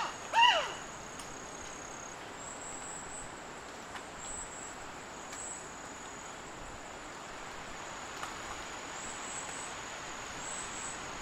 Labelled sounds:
Guianan Cock-of-the-rock (Rupicola rupicola)